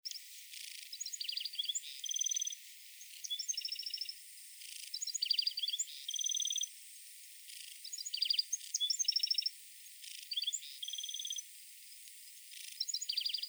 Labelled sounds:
Black-throated Sparrow (Amphispiza bilineata)
- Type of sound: song
- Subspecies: deserticola
- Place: Portal, Arizona, United States
- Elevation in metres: 1400
- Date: 2012-06-19 19:25
- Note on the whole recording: soft song in evening